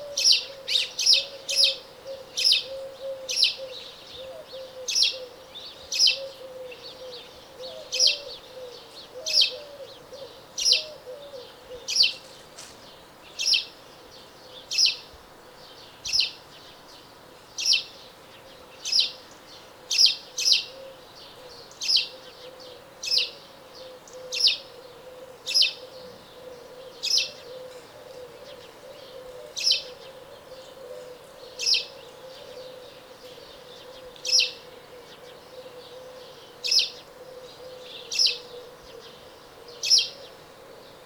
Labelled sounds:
Spanish Sparrow (Passer hispaniolensis)
- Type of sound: song